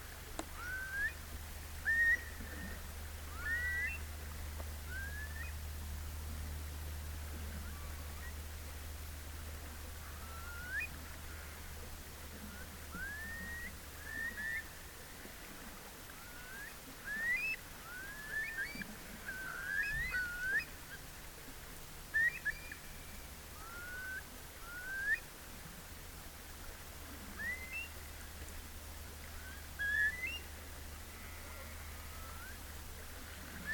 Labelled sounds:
Eurasian Curlew (Numenius arquata)
- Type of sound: nocturnal flight call